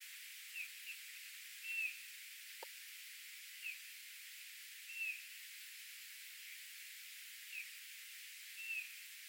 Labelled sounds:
Eurasian Bullfinch (Pyrrhula pyrrhula)
- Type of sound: call
- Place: Siebentischwald, Augsburg, Bavarian Swabia, Bavaria, Germany
- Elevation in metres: 500
- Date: 2015-01-22 15:00